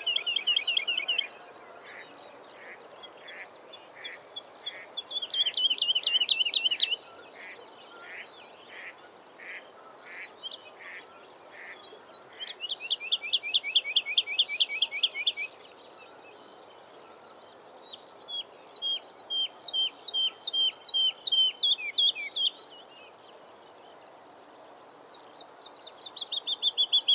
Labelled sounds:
Woodlark (Lullula arborea)
- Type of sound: song